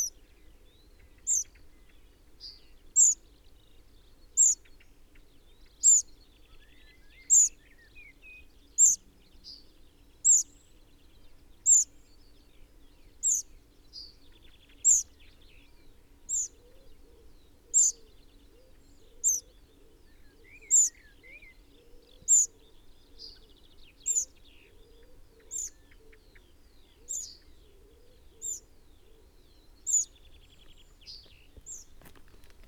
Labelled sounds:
Eurasian Wren (Troglodytes troglodytes)